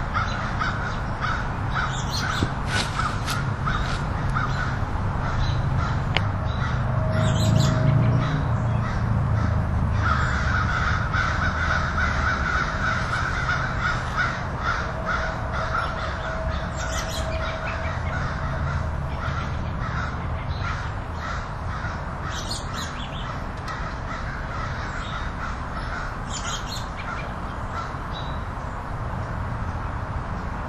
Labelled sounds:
American Crow (Corvus brachyrhynchos)
- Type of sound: call